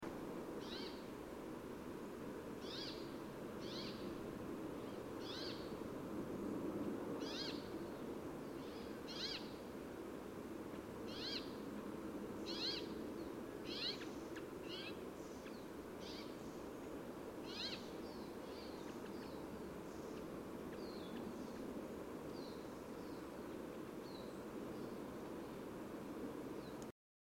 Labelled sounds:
Brambling (Fringilla montifringilla)
- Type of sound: song
- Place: Saint-Martin-d'Uriage, Isère, Auvergne-Rhône-Alpes, France
- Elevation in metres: 1100
- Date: 2018-12-30 08:30